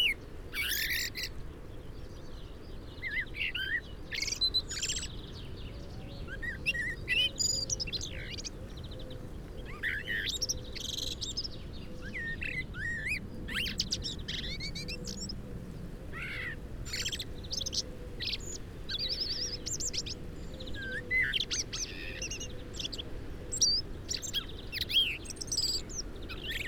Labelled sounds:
Common Blackbird (Turdus merula)
- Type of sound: song